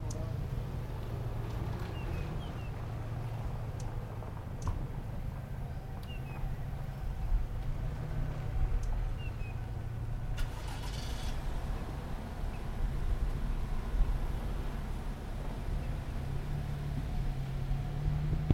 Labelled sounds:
Taiwan Bullfinch (Pyrrhula owstoni)
- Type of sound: song
- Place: Hehuanshan North Peak Trail, Hualien County, Taiwan
- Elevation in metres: 2900
- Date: 2022-08-29 15:29